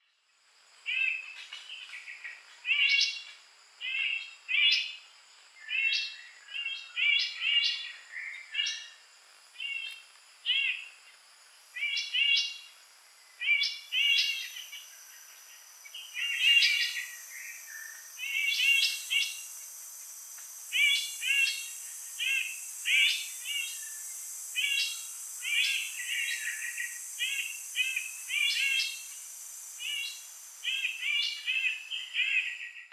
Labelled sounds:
Grey-eyed Bulbul (Iole propinqua)
- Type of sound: call
- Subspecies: propinqua
- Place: Phou Phamarn Rock View Point, Phou Hin Poun NPA, Khammouane, Laos
- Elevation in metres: 480
- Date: 2023-06-04 16:45
- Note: 2-3 birds calling